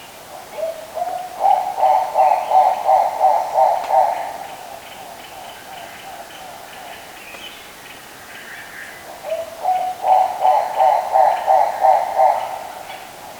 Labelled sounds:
Livingstone's Turaco (Tauraco livingstonii)
- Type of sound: song
- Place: Suni camp, Chita Forest, southern Udzungwa Scarp, Tanzania
- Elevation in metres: 1502
- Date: 2019-07-14 17:55